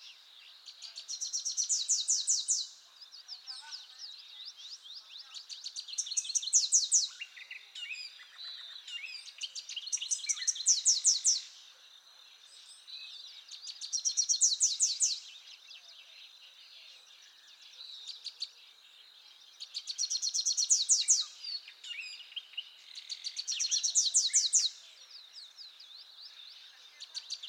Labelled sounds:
Rufous-capped Warbler (Basileuterus rufifrons)
- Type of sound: song